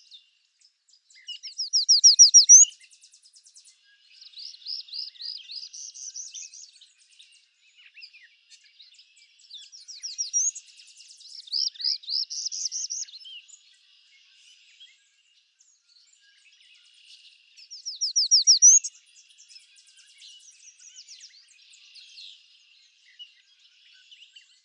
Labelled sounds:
American Redstart (Setophaga ruticilla)
- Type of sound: song